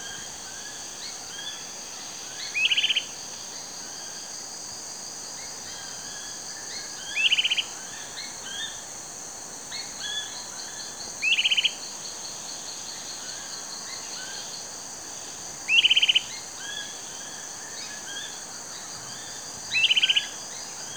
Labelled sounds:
Bran-colored Flycatcher (Myiophobus fasciatus)
- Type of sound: aberrant, song
- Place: Cabure, Petit, Falcón, Venezuela
- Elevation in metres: 1100
- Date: 2021-02-25 10:00